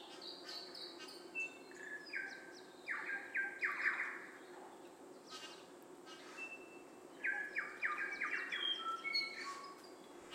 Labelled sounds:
New Zealand Bellbird (Anthornis melanura)
- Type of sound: song